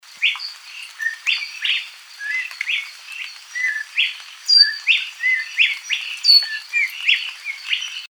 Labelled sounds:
Tylas Vanga (Tylas eduardi)
- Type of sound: call
- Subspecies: eduardi
- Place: Ranomafana National Park, Vohiparara, Madagascar
- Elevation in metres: 950
- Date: 2012-11-12